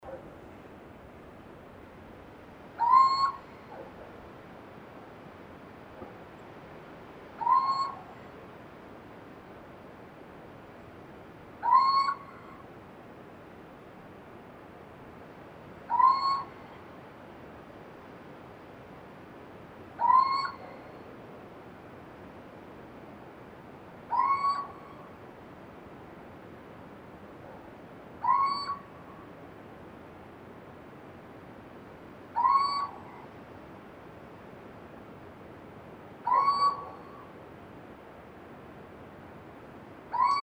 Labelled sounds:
Little Owl (Athene noctua)
- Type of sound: call
- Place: Salinas, Asturias, Principado de Asturias, Spain
- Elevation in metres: 10
- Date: 2020-03-16 22:00